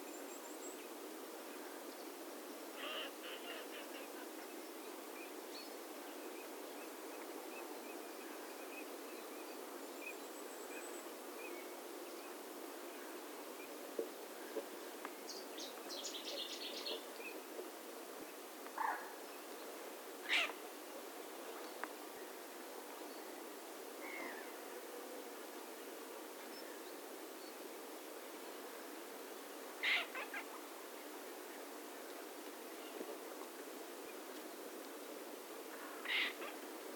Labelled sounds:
Eurasian Teal (Anas crecca)
- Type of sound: call